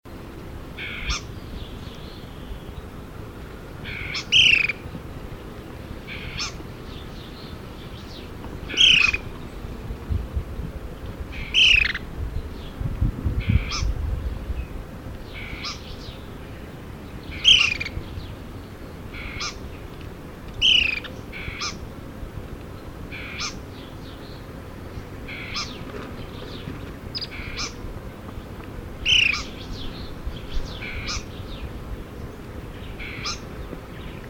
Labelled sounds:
Streak-headed Woodcreeper (Lepidocolaptes souleyetii)
- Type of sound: call
- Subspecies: esmeraldae
- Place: Guayas: Colinas de Engunga, Ecuador
- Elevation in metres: 150
- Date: 1992-07-25 06:50